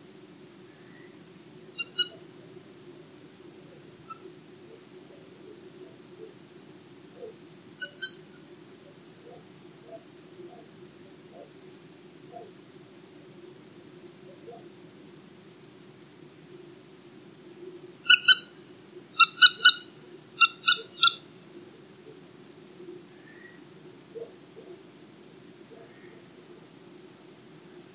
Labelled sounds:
Common Moorhen (Gallinula chloropus)
- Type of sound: call